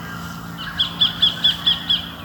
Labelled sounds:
Sacred Kingfisher (Todiramphus sanctus)
- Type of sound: call
- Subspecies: sanctus
- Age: adult
- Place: Aspley, Brisbane City, Queensland, Australia
- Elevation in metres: 30
- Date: 2020-10-05 04:46